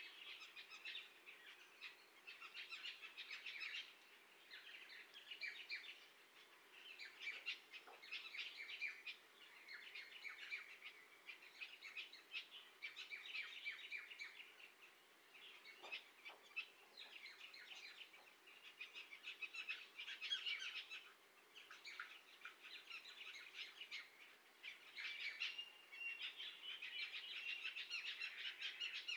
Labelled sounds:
Masked Laughingthrush (Pterorhinus perspicillatus)
- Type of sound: call